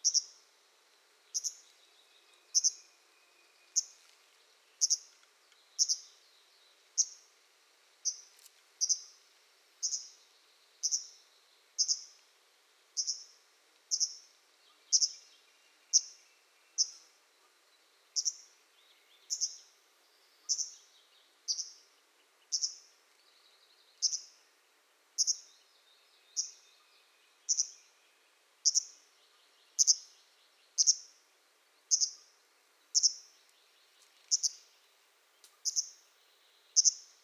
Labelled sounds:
Arctic Warbler (Phylloscopus borealis)
- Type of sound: call